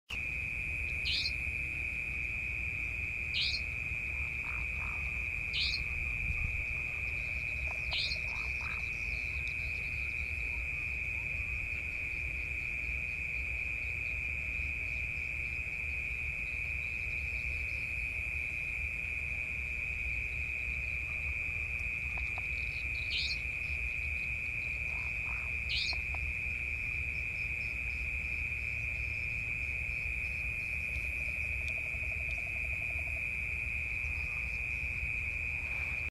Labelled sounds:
Savanna Nightjar (Caprimulgus affinis)
- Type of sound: song
- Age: adult
- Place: Sekinchan, Selangor, Malaysia
- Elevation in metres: 10
- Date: 2020-11-07 21:00